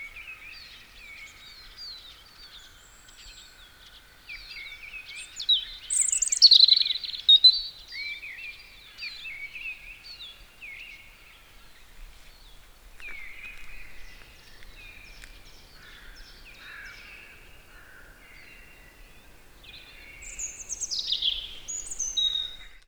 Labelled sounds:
European Robin (Erithacus rubecula)
- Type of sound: song